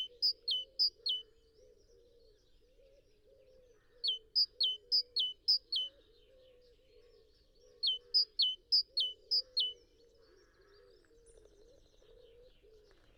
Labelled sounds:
Great Tit (Parus major)
- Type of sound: song